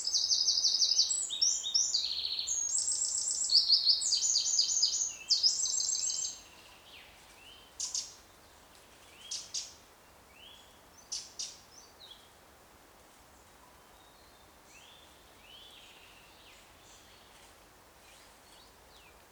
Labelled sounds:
Eurasian Wren (Troglodytes troglodytes)
- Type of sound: song